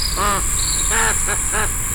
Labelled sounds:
American White Ibis (Eudocimus albus)
- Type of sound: call
- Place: El Castaño, Mapastepec, Chiapas, Mexico
- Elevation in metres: 10
- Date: 2018-10-07 10:30